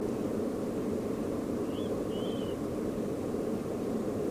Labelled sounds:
Water Rail (Rallus aquaticus)
- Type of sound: call, flight call, nocturnal flight call
- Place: Driel, Overbetuwe, Gelderland, Netherlands
- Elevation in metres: 10
- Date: 2018-04-17 00:45